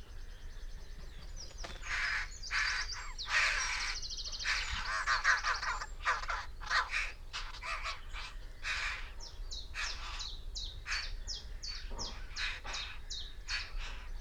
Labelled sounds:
Carrion Crow (Corvus corone)